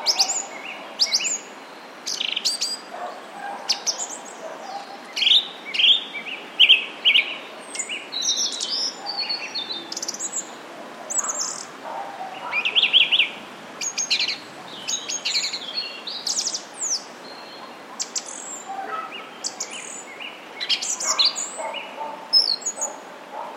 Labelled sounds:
Song Thrush (Turdus philomelos)
- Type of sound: song